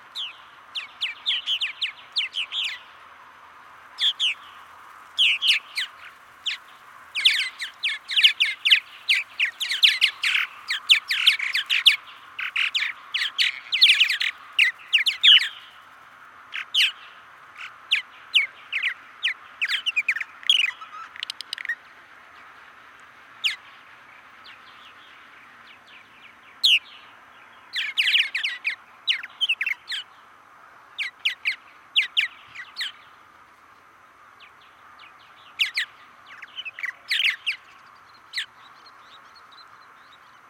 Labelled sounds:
Purple Martin (Progne subis)